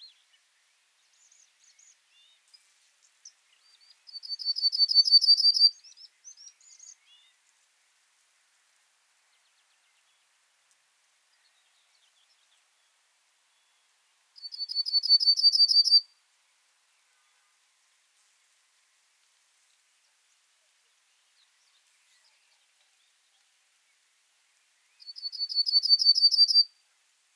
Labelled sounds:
Yellowhammer (Emberiza citrinella)
- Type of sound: song